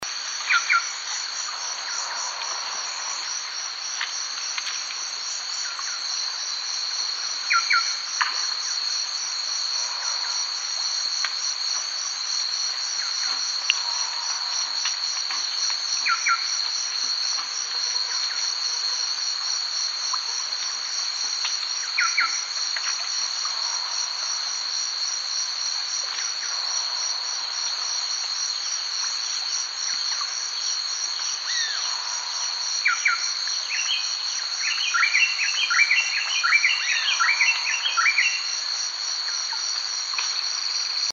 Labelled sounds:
Buff-breasted Wren (Cantorchilus leucotis)
- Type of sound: song
- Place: Anavilhanas Archipelago, Amazonas, Brazil
- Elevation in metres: 10
- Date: 2001-07-02 05:58
- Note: Flooded forest (igapó)